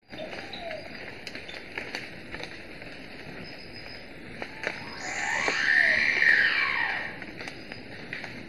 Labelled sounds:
Wattled Guan (Aburria aburri)
- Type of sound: song
- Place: Ecuador Distrito Metropolitano de Quito, Pichincha, Ecuador
- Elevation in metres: 2000
- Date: 2013-01-26 10:00